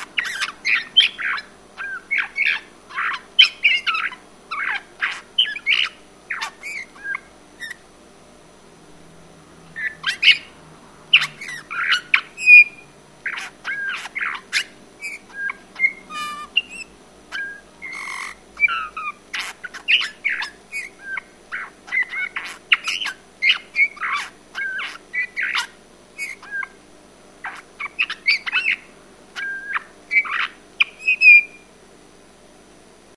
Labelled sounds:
Eurasian Bullfinch (Pyrrhula pyrrhula)